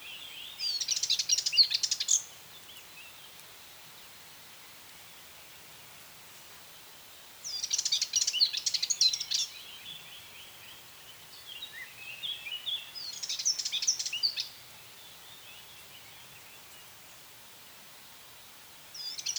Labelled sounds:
Subalpine Warbler (Sylvia cantillans)
- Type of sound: song